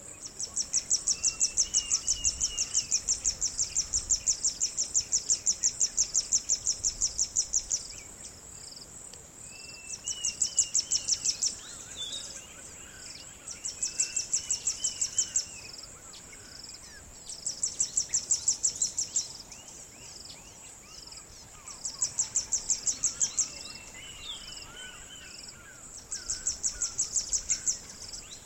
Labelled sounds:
Tawny-flanked Prinia (Prinia subflava)
- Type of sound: call
- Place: Brindavan River Camp, Zambezi River, Zambia
- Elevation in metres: 360
- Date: 2014-12-29 08:30